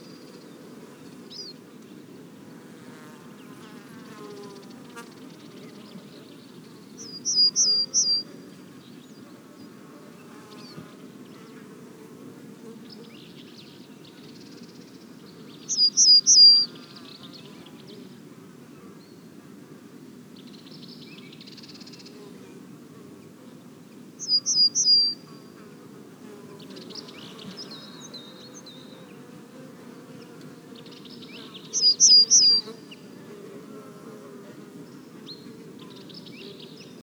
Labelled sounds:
Cretzschmar's Bunting (Emberiza caesia)
- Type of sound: song